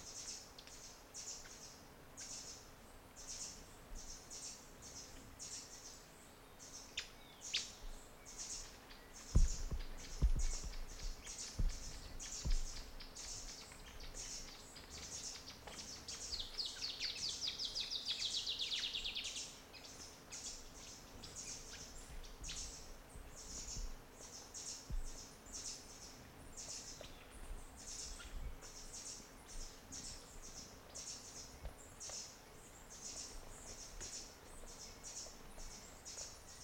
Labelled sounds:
Lesser Violetear (Colibri cyanotus)
- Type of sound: song